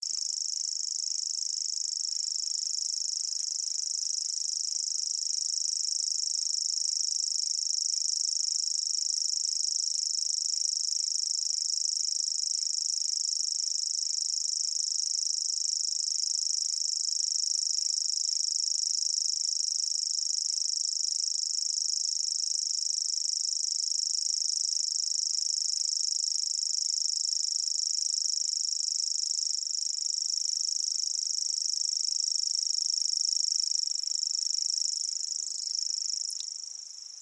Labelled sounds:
Common Grasshopper Warbler (Locustella naevia)
- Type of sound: song
- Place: Ostholstein (near Ahrensbök), Schleswig-Holstein, Germany
- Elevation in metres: 10
- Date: 2015-06-26 00:02
- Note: Habitat: Greenland in Fen